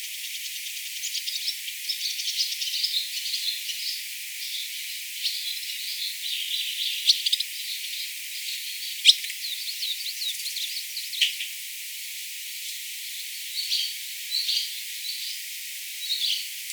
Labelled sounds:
Barn Swallow (Hirundo rustica)
- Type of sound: call
- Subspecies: tytleri
- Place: Baikal Ringing Station, Tankhoy, Irkutsk, Russian Federation
- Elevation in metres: 440
- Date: 2018-05-31 19:09